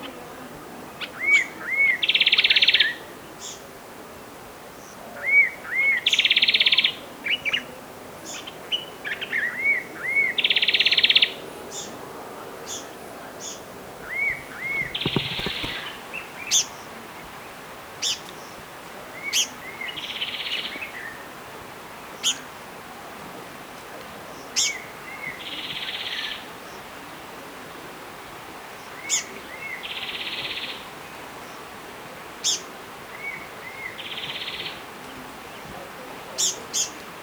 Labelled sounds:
Grey-capped Warbler (Eminia lepida)
- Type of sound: call, song
- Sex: female, male
- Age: adult
- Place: Acacia Camp, Ololaimutiek Village, Kenya
- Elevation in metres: 1900
- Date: 2023-06-09 15:00